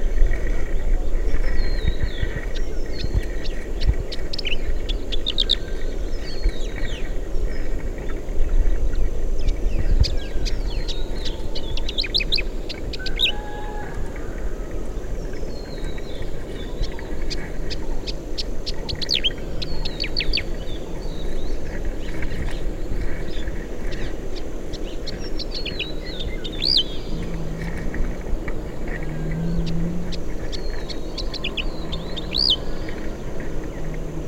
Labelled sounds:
Striated Grassbird (Megalurus palustris)
- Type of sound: song